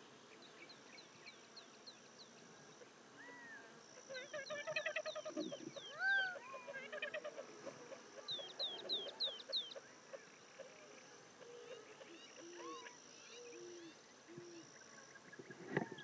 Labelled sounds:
Lesser Nighthawk (Chordeiles acutipennis)